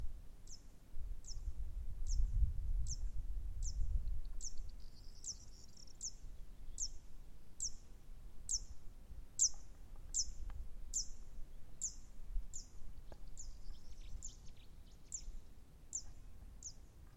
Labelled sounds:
Zitting Cisticola (Cisticola juncidis)
- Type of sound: song
- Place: Dipkarpaz, Cyprus
- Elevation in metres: 25
- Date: 2012-04-21 07:00